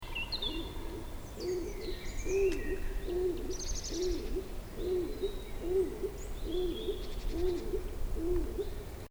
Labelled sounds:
Stock Dove (Columba oenas)
- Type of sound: song
- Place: Naturpark Stromberg-Heuchelberg, Baden-Württemberg, Germany
- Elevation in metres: 300
- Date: 2014-03-20
- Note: Afternoon